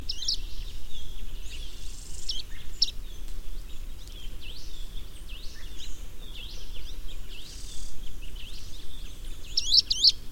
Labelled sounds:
Northern Tufted Flycatcher (Mitrephanes phaeocercus)
- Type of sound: call
- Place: Mex DF entrance Desierto de los Leones, Mexico
- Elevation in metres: 2900
- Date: 2014-02-23 08:30
- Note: foraging in the air, calling mainly when get back to perched